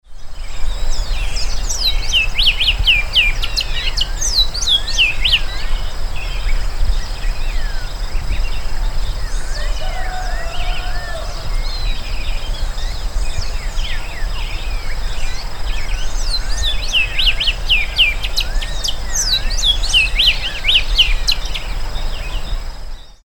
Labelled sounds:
Black-billed Seed Finch (Sporophila atrirostris)
- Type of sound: song
- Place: Mishquiyacu, San Martin, Peru
- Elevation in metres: 900
- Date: 2008-11-29 17:20